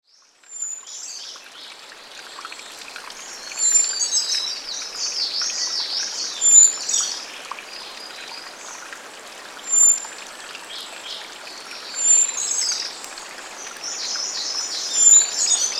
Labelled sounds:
Rufous-bellied Niltava (Niltava sundara)
- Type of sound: song
- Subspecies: denotata
- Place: Mount Fansipan, Vietnam
- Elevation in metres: 2300